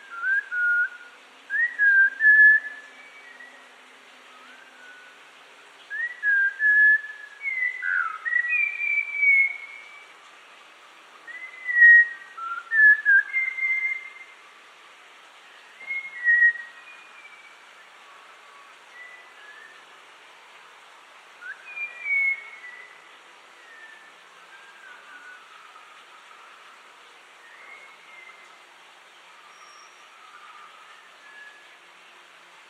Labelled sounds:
Malabar Whistling Thrush (Myophonus horsfieldii)
- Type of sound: song